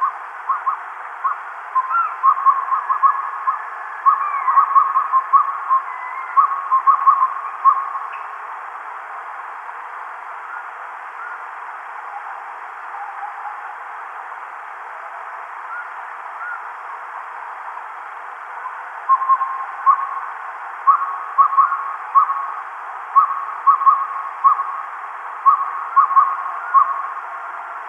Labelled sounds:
Collared Owlet (Taenioptynx brodiei)
- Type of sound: song